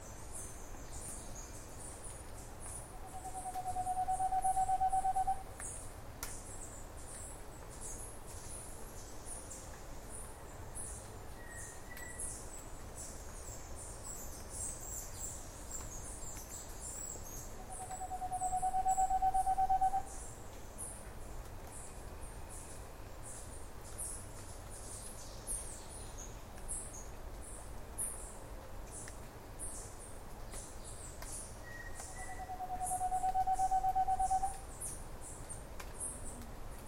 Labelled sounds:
Moustached Antpitta (Grallaria alleni)
- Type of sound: song
- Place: Reserva Las Grallarias, Mindo, Pichincha, Ecuador
- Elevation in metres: 1840
- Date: 2011-03-27 07:15
- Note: After playback. Distance to mic. 4m, seen singing very near ground, different individual to other recordings same day